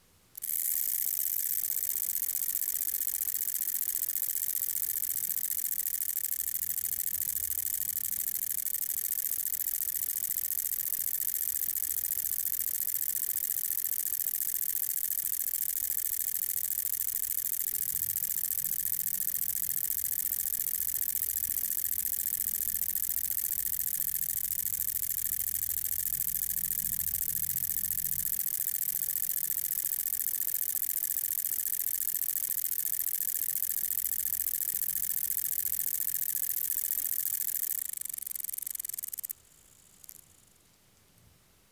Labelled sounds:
Long-winged Conehead (Conocephalus fuscus)
- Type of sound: calling song, rivalry song
- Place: Ooipolder Nijmegen, Netherlands
- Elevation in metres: 10
- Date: 1993-09-27